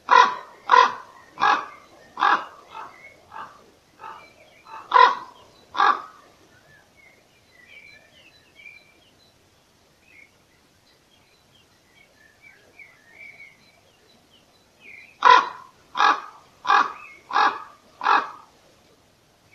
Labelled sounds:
Northern Raven (Corvus corax)
- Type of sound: call